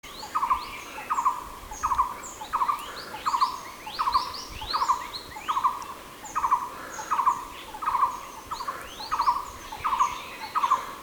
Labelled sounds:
Scarlet Minivet (Pericrocotus speciosus)
- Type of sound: call
- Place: Putao, Kachin, Myanmar
- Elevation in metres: 950
- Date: 2014-11-26 08:00